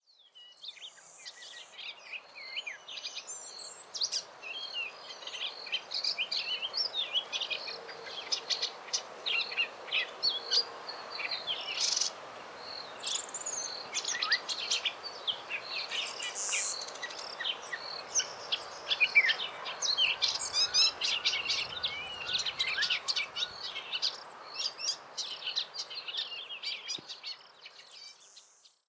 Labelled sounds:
Marsh Warbler (Acrocephalus palustris)
- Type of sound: song
- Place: Klerksdorp, Southern DC, North West, South Africa
- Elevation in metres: 1400
- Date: 2019-03-12 09:30
- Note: Bird was in area that is currently dry, but in good years is a small wetland. There is very thick undergrowth and weeds in the area currently